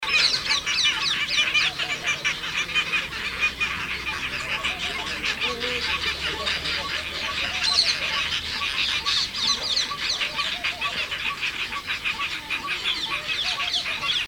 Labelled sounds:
Asian Openbill (Anastomus oscitans)
- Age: juvenile
- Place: near mater, India
- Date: 2014-08-31 10:00